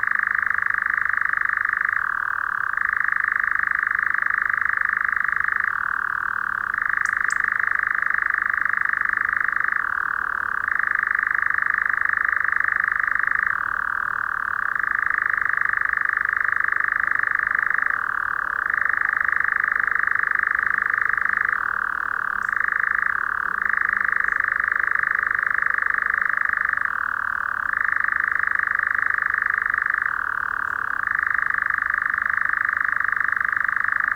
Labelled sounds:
European Nightjar (Caprimulgus europaeus)